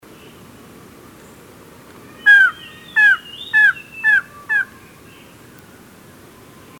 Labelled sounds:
Uniform Antshrike (Thamnophilus unicolor)
- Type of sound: song
- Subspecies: grandior
- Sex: male
- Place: Zamora-Chinchipe: Chinapinza at 1700 m, Ecuador
- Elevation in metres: 1700
- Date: 1990-09-19